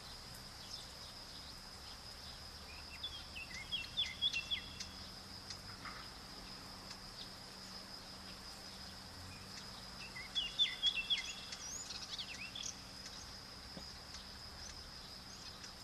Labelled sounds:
Melodious Warbler (Hippolais polyglotta)
- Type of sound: song